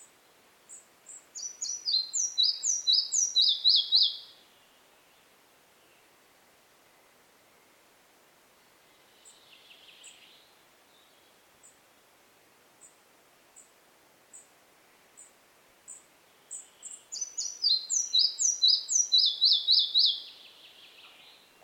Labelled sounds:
Red-breasted Flycatcher (Ficedula parva)
- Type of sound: song